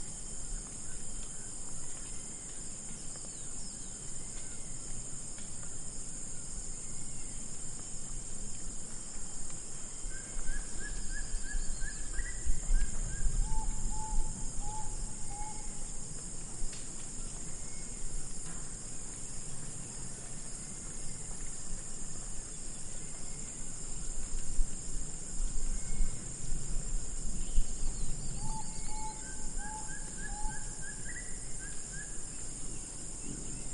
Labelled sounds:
Alta Floresta Antpitta (Hylopezus whittakeri)
- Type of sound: song
- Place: Cristalino Jungle Lodge, MT, Brazil
- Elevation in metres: 260
- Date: 2011-10-01 17:13
- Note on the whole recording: Extended cut of singing bird a fair distance away. Wind noise filtered below 100 Hz. Recorded from the 50m tower. Habitat is terra firme forest